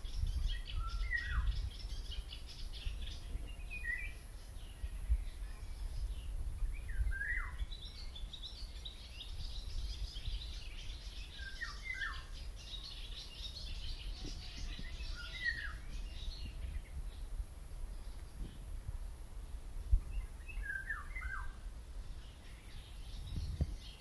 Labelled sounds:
Eurasian Golden Oriole (Oriolus oriolus)